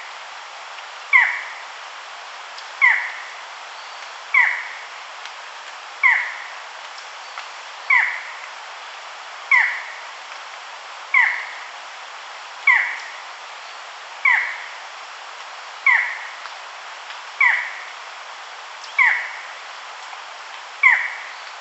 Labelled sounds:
Barred Forest Falcon (Micrastur ruficollis)
- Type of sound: song